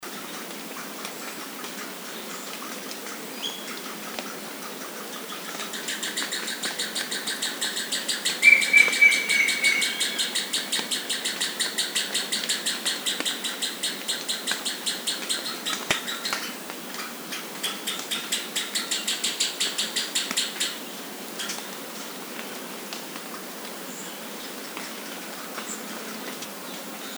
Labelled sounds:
Reeves's Pheasant (Syrmaticus reevesii)
- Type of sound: alarm call
- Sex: female
- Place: Dongzhai Nature Reserve (disused road through forest), Henan Province, China
- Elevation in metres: 280
- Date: 2014-06-16 06:14
- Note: This is presumably an alarm call, a female that had seen me and then came in closer for a look before it backed off. Calling continuously